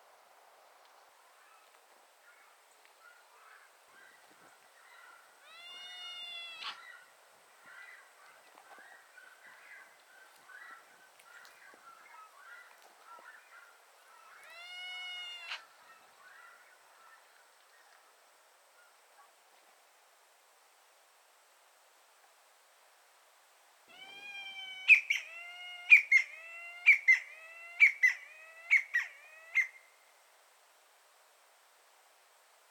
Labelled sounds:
Great Rufous Woodcreeper (Xiphocolaptes major)
- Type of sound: call, song
- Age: adult
- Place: Laguna Kaukaya, Cordillera, Santa Cruz Department, Bolivia
- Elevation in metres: 950
- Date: 2022-05-22 15:26